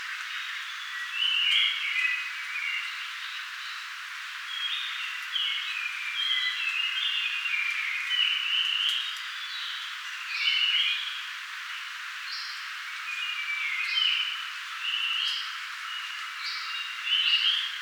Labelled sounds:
Dapple-throat (Arcanator orostruthus)
- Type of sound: song